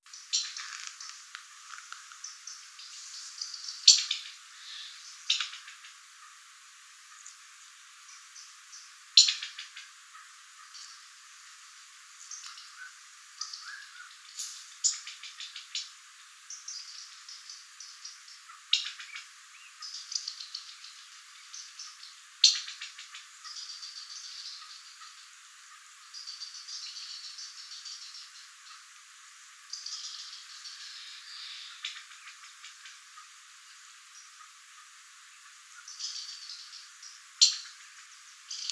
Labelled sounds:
California Quail (Callipepla californica)
- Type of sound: alarm call, call
- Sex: male, uncertain
- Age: adult
- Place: Myrtle Point, Coos County, Oregon, United States
- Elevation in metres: 110
- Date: 2021-05-10 12:39